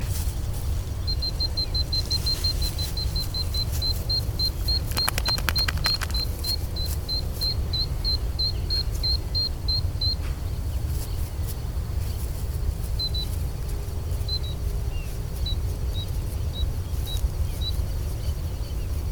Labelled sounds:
Dwarf Tinamou (Taoniscus nanus)
- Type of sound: call
- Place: Brasilia, Federal District, Brazil
- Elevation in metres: 1200
- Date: 2007-09-07 06:30
- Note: Área de campo sujo, antrópica e com grandes erosões no centro próximo á BR 040 ( ??) ao lado de Taguatinga.Taguatinga - FLONA, Brasília DF